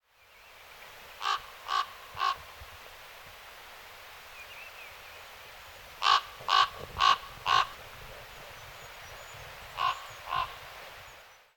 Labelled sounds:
Northern Raven (Corvus corax)
- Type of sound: call, flight call
- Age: adult
- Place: Arrondissement de Bonneville (near Cordon), Haute-Savoie, Auvergne-Rhône-Alpes, France
- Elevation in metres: 900
- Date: 2024-03-12 11:00